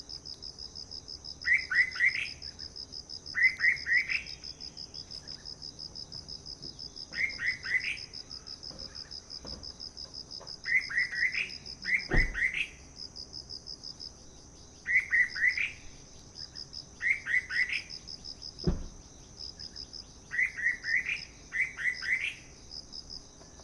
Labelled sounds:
Taiwan Scimitar Babbler (Pomatorhinus musicus)
- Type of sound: song
- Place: Taiwan, Hualien County, Taiwan Province
- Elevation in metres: 100
- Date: 2011-05-31 07:50